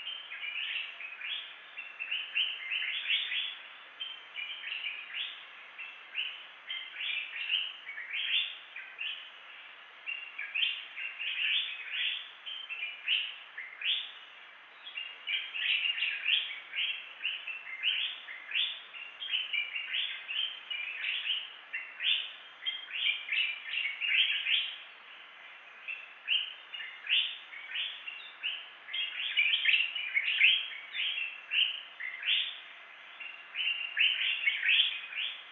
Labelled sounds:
Common Bulbul (Pycnonotus barbatus)
- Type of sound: song